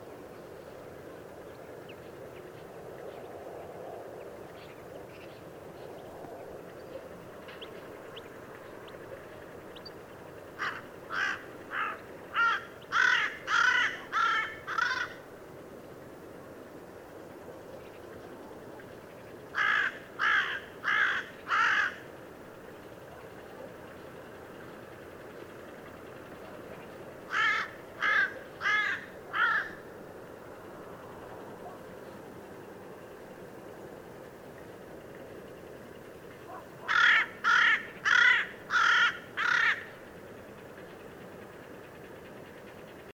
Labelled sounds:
Carrion Crow (Corvus corone)
- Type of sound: call